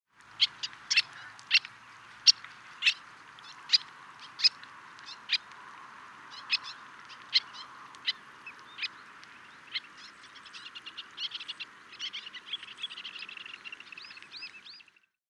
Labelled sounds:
Little Tern (Sternula albifrons)
- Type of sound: call
- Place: Omaha beach, Ishigaki-jima, Japan
- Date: 2015-05-26 16:30